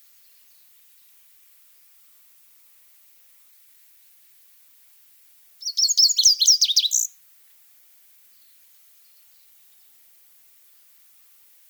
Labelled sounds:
Lazuli Bunting (Passerina amoena)
- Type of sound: song